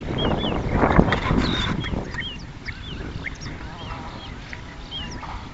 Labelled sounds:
Dunlin (Calidris alpina)
- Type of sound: call
- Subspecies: alpina
- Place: Stemasy, Russian Federation
- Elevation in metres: 105
- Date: 2012-07-26
- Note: a bird with Charadrius dubius flew to when flushed